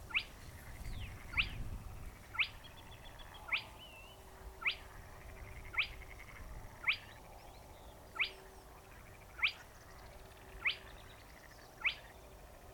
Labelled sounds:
Spotted Crake (Porzana porzana)
- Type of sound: song